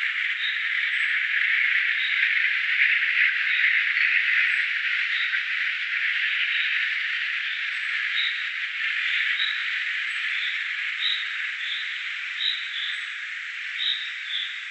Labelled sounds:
Common Chaffinch (Fringilla coelebs)